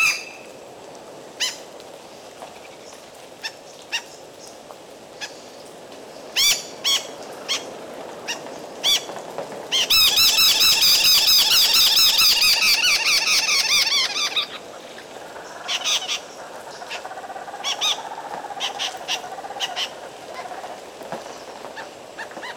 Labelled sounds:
Southern White-crowned Shrike (Eurocephalus anguitimens)